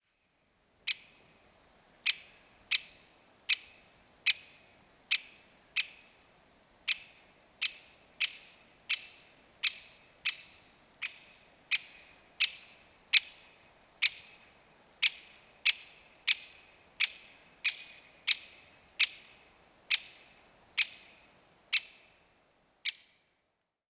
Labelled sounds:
Great Spotted Woodpecker (Dendrocopos major)
- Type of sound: call
- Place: Finnbo, Falun Municipality, Dalarnas län, Sweden
- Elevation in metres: 200
- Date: 2019-12-27 12:30